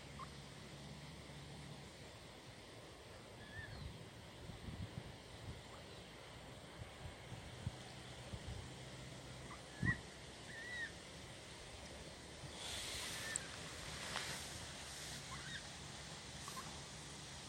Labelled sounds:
Eurasian Coot (Fulica atra)